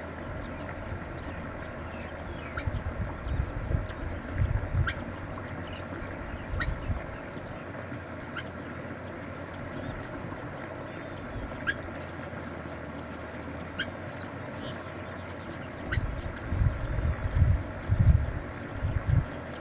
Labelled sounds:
White-breasted Waterhen (Amaurornis phoenicurus)
- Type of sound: call